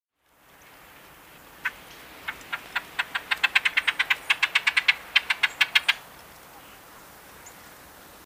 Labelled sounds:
Cactus Wren (Campylorhynchus brunneicapillus)
- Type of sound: call
- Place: Saguaro National Park (near Tucson), Pima County, Arizona, United States
- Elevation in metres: 850
- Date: 2016-12-25 08:19